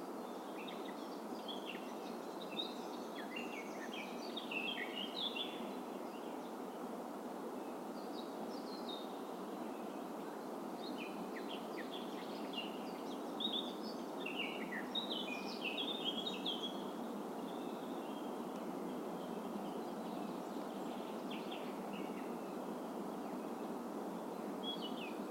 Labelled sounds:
Eurasian Blackcap (Sylvia atricapilla)
- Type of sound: song